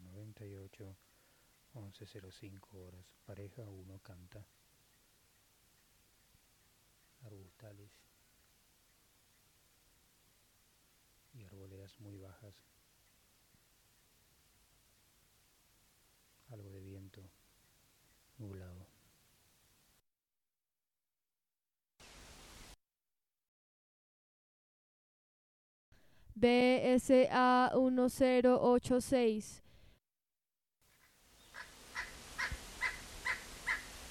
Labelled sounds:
White-throated Toucanet (Aulacorhynchus albivitta)
- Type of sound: song